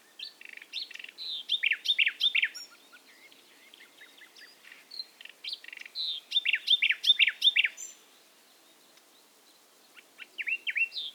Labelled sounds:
Common Nightingale (Luscinia megarhynchos)
- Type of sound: song